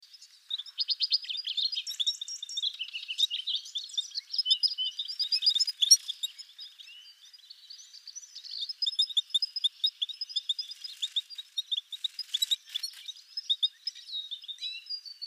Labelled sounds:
Lawrence's Goldfinch (Spinus lawrencei)
- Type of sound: call, imitation, song, mimicry/imitation
- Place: Mike's Sky Rancho, Sierra San Pedro Martir, Baja California, Mexico
- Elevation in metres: 1200
- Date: 2021-05-17 18:34